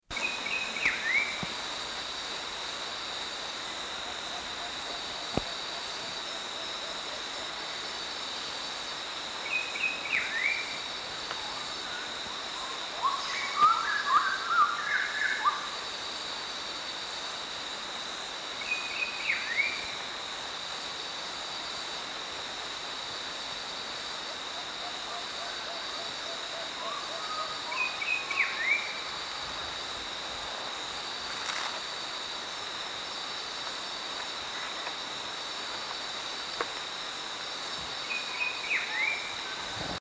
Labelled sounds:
Streak-headed Honeyeater (Pycnopygius stictocephalus)
- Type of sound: song
- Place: Lae, Morobe Province, Papua New Guinea
- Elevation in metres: 20
- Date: 1996-08-15